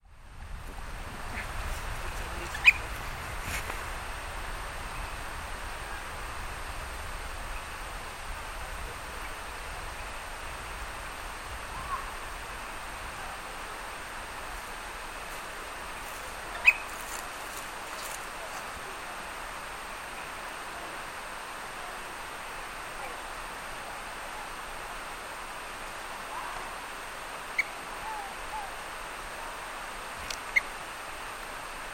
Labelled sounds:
Ash-throated Flycatcher (Myiarchus cinerascens)
- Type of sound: call
- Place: Unión, Nentón, Huehuetenango, Guatemala
- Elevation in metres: 850
- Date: 2016-12-13 10:00
- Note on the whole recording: two call types: a Brown-crested-type call, two noted, "k-wit!" (soft on first note) and a single "pip" or "kip" call